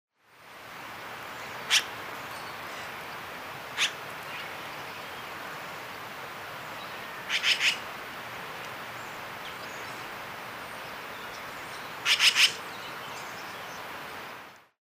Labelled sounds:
Yellow-billed Magpie (Pica nuttalli)
- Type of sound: call
- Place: Lone Tree Rd (near Hollister), San Benito County, California, United States
- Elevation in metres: 170
- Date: 2017-01-25 07:41